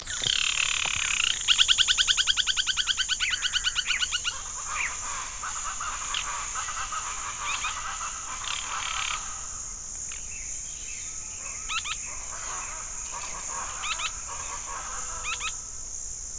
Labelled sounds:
Cinereous-breasted Spinetail (Synallaxis hypospodia)
- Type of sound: call
- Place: Transpantaneira, Mato Grosso, Brazil
- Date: 2005-07-29 11:30
- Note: ID certainty 100%. (Archiv. tape 377 side B track 9 seq. A)